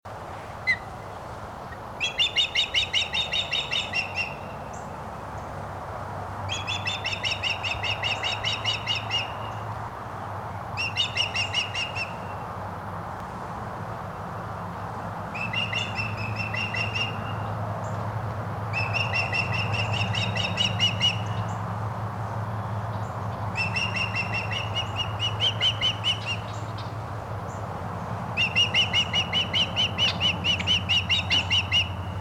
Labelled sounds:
Western Osprey (Pandion haliaetus)
- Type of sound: call
- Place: Bayview B&B, Matlacha, Florida, United States
- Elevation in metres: 0
- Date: 2008-01-19